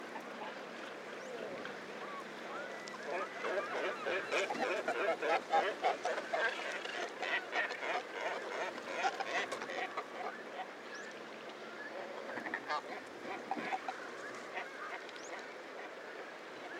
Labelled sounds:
Great Cormorant (Phalacrocorax carbo)
- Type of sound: call
- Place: Great Saltee Island, Wexford, County Wexford, Ireland
- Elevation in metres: 20
- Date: 2022-07-10 11:00